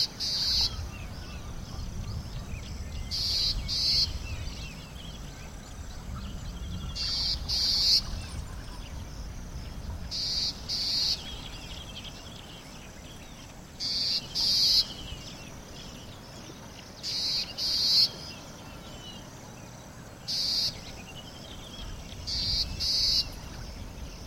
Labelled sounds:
Winding Cisticola (Cisticola marginatus)
- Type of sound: alarm call